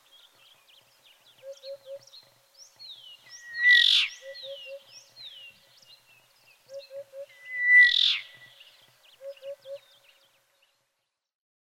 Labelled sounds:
White-tailed Shrike (Lanioturdus torquatus)